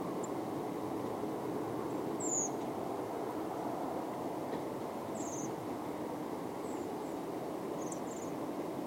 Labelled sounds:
Common Blackbird (Turdus merula)
- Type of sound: call, flight call, nocturnal flight call
- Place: Great Britain (near Meppershall), Central Bedfordshire, England, United Kingdom
- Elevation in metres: 70
- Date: 2019-10-14 21:30
- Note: Recorder runs all night - no modification to recording. Blackbird double-call, along with Redwing and Song Thrushes